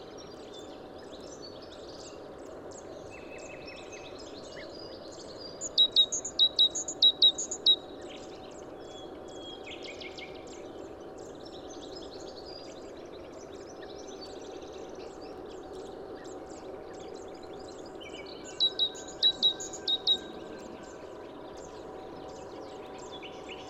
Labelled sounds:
Great Tit (Parus major)
- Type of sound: song